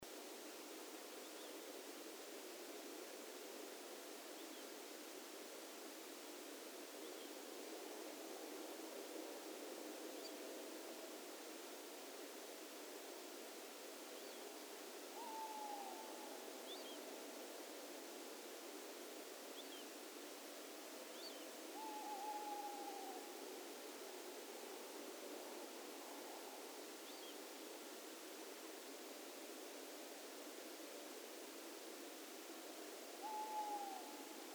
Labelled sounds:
Caspian Tern (Hydroprogne caspia)
- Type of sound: begging call, call, flight call, nocturnal flight call
- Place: Mookerhei, Mook en Middelaar, Limburg, Netherlands
- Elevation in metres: 40
- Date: 2021-10-09 04:12